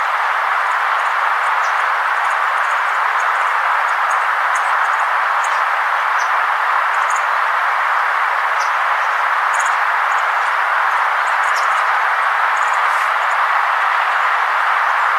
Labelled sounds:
Dark-eyed Junco (Junco hyemalis)
- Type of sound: call
- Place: Maggie C. Daley Park, Chicago, Cook County, Illinois, United States
- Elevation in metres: 180
- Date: 2015-11-24 08:30
- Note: 'Slate-colored' form. Same recording as Swamp Sparrow XC292088. Amplification, low and high pass filters used in Audacity